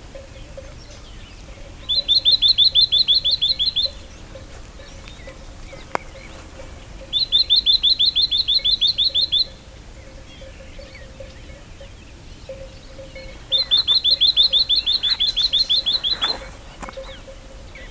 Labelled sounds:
Great Tit (Parus major)
- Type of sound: song